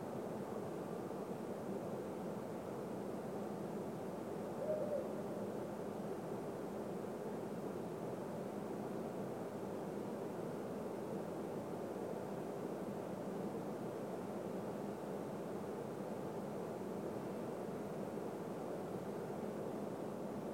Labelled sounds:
Himalayan Owl (Strix nivicolum)
- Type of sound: song